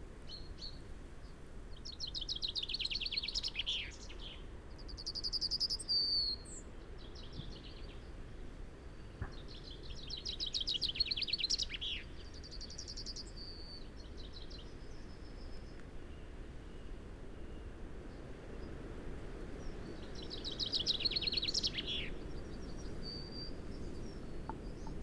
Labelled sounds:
Common Chaffinch (Fringilla coelebs)